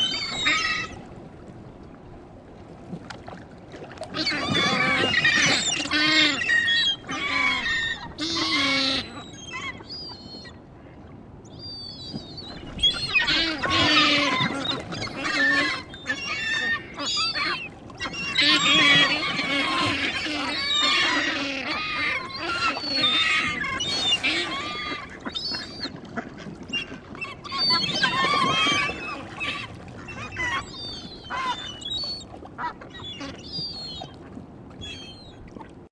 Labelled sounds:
Caspian Gull (Larus cachinnans)
- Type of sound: Call